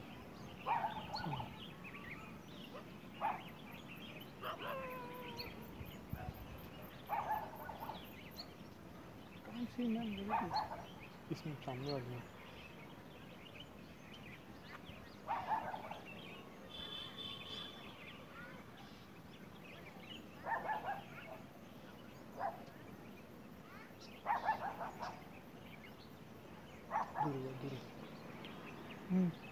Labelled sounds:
Forest Wagtail (Dendronanthus indicus)
- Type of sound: call